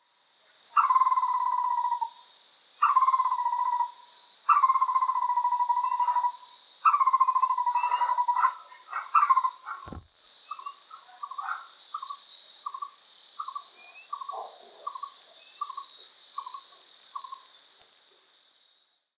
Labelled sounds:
Blue-throated Barbet (Psilopogon asiaticus)
- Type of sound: song
- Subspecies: asiaticus
- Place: Nagarkot (north), Kavrepalanchok District, Bagmati Province, Nepal
- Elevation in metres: 1900
- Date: 2023-10-11 07:45
- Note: first few notes not recorded